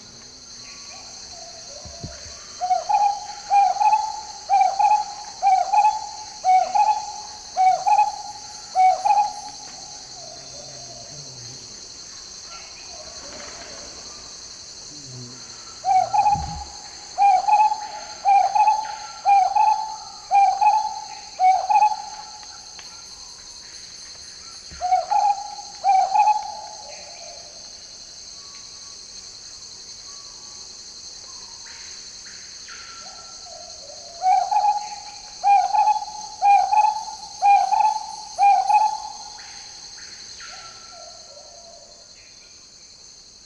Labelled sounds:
Marbled Wood Quail (Odontophorus gujanensis)
- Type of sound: song